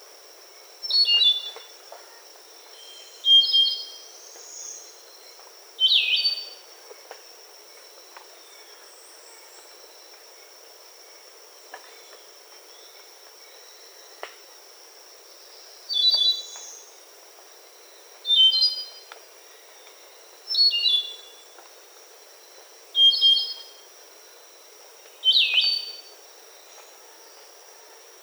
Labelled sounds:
Andean Solitaire (Myadestes ralloides)
- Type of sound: song